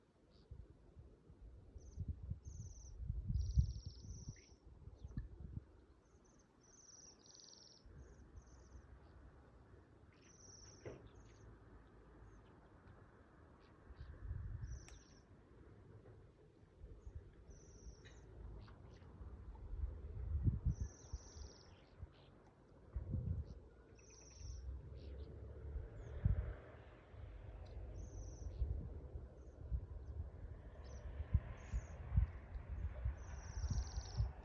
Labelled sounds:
Bohemian Waxwing (Bombycilla garrulus)
- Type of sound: call
- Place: Skagen, Frederikshavn Municipality, North Denmark Region, Denmark
- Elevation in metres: 0
- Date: 2023-12-13 11:00